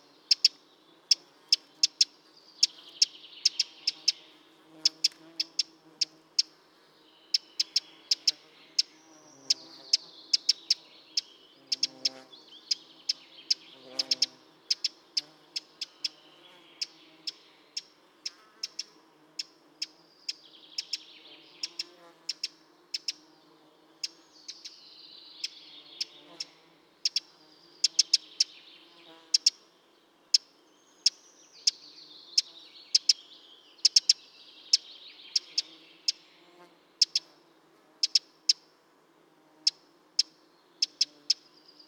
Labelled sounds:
Eurasian Wren (Troglodytes troglodytes)
- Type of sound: alarm call